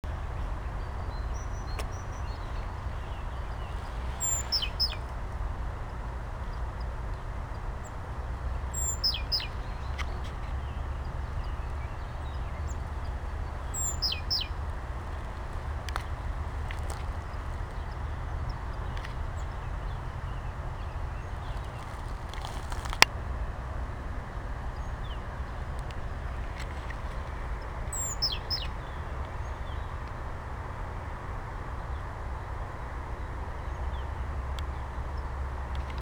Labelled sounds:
Great Tit (Parus major)
- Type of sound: call
- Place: Simferopol, Ukraine
- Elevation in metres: 260
- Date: 2018-04-17 09:00